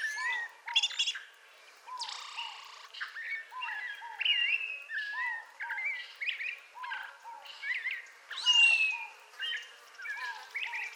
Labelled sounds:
Rufous-backed Thrush (Turdus rufopalliatus)